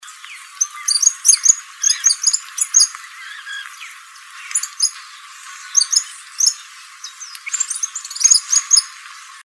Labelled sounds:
Cattle Tyrant (Machetornis rixosa)
- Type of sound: call
- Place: Garzón, Huila, Colombia
- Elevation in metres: 1500
- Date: 2020-09-09 08:30